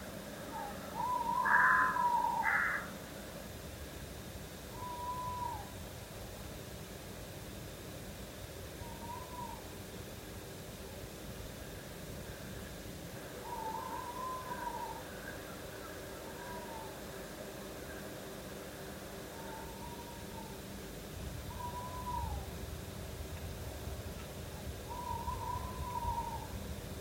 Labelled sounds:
Tawny Owl (Strix aluco)
- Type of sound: song
- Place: Home, Highland Council, Scotland, United Kingdom
- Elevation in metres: 70
- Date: 2020-05-04 02:30